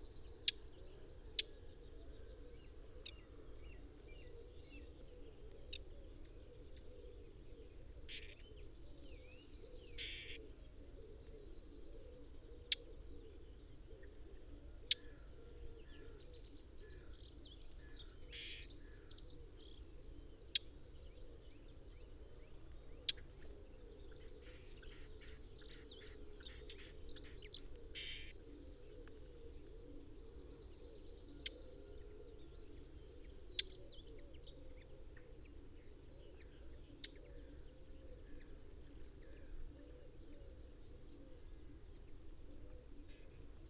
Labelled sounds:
Lesser Whitethroat (Curruca curruca)
- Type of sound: call